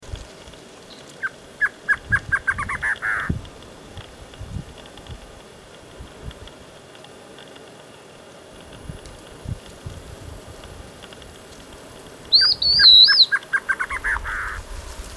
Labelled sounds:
Silvery-cheeked Antshrike (Sakesphorus cristatus)
- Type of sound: song
- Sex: male
- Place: Inhambupe, Bahia, Brazil
- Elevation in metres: 200
- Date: 2014-03-23 08:00